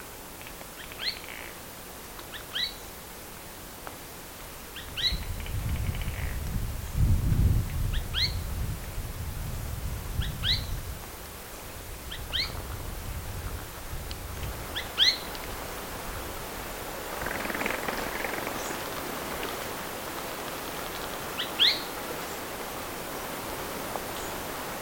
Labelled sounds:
Red-crested Cotinga (Ampelion rubrocristatus)
- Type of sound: song